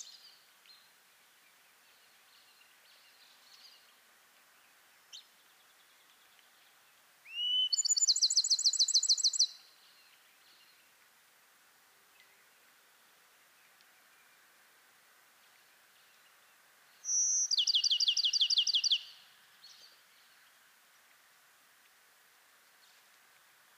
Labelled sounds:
Bachman's Sparrow (Peucaea aestivalis)
- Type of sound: song